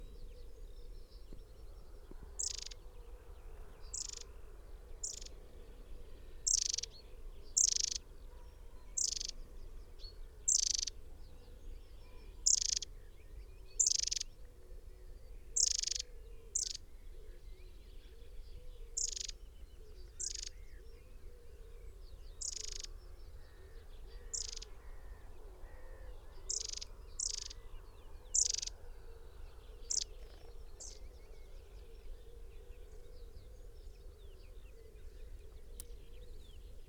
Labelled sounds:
Long-tailed Tit (Aegithalos caudatus)
- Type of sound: call
- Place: Ryedale District (near West Lutton), North Yorkshire, England, United Kingdom
- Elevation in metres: 100
- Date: 2015-04-20 05:43
- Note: Long-tailed tit call ... not filtered ... parabolic